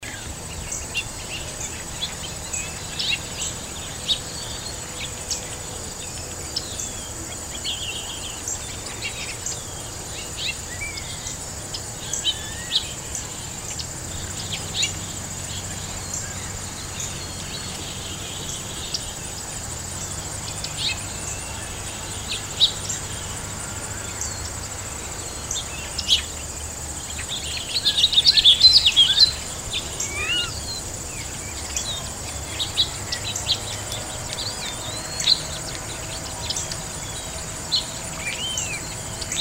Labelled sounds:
House Finch (Haemorhous mexicanus)
- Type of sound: call, song
- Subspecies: frontalis
- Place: Seven Islands Wildlife Refuge, Knoxville, Tennessee, United States
- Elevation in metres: 200
- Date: 2011-10-26